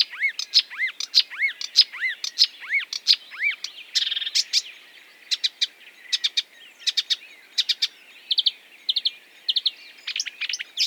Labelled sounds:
Marsh Warbler (Acrocephalus palustris)
- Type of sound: song